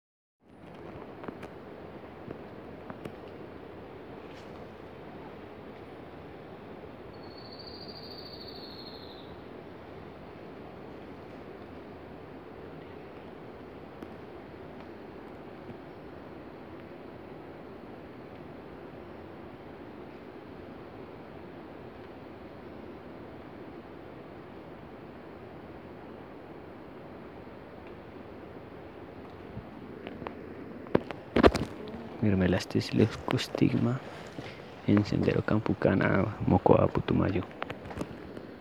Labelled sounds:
Spot-winged Antbird (Myrmelastes leucostigma)
- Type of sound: song
- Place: V/Campucana Mocoa, Putumayo, Colombia
- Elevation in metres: 1100
- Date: 2016-05-18 10:30